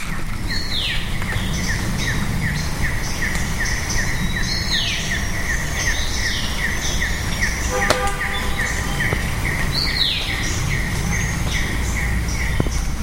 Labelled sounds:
Malayan Partridge (Arborophila campbelli)
- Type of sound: call
- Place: Selangor; Fraser's Hill, Malaysia
- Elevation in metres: 1300
- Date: 2012-11-05 08:30
- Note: I don´t remember exactly where I made this recording, but probably on one of the short trails near the golf course at Fraser´s Hill. ID by James Eaton